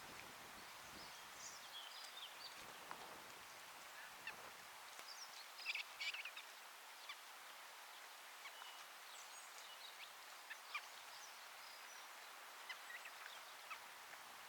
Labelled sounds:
Black-tailed Godwit (Limosa limosa)
- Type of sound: call